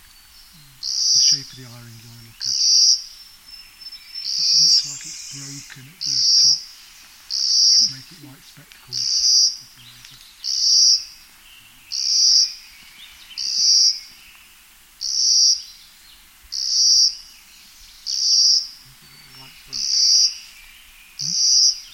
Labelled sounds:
Baikal Bush Warbler (Locustella davidi)
- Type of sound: song